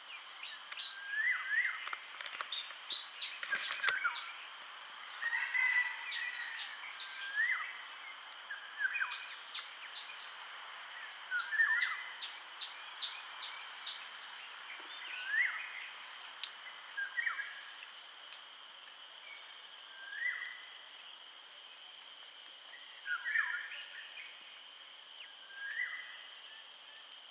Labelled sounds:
Asian Brown Flycatcher (Muscicapa dauurica)